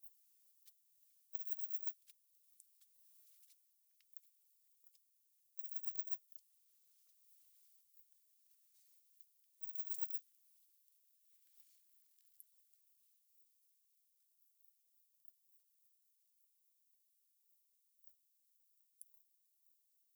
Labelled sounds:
French Mountain Bush-cricket (Antaxius sorrezensis)
- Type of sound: calling song